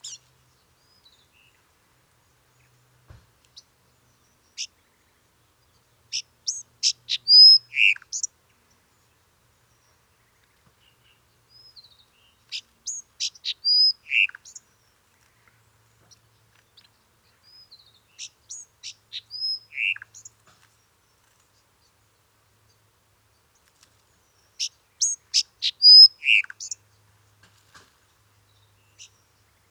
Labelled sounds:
Brown Thornbill (Acanthiza pusilla)
- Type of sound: song